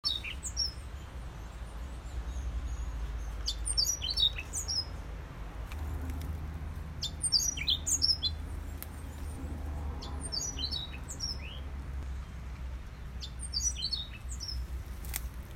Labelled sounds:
Orange-billed Nightingale-Thrush (Catharus aurantiirostris)
- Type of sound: song
- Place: Bioparque Mariposario Bonita Farm, Dosquebradas, Risaralda, Colombia
- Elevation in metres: 1400
- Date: 2018-06-08 04:06